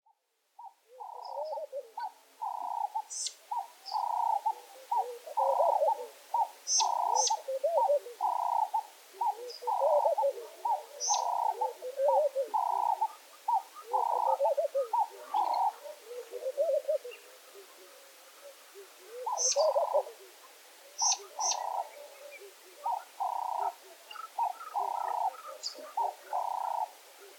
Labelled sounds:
Ring-necked Dove (Streptopelia capicola)
- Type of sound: call
- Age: adult
- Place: Ditsobotla Local Municipality (near Dupperspos), Ngaka Modiri Molema, North West, South Africa
- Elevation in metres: 1500
- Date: 2021-06-24 07:30